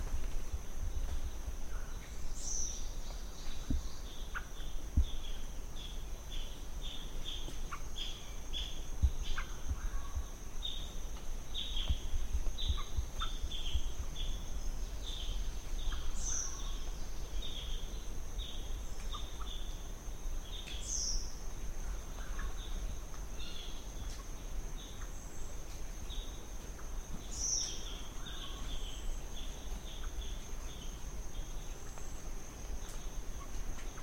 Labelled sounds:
Sao Tome Thrush (Turdus olivaceofuscus)
- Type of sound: alarm call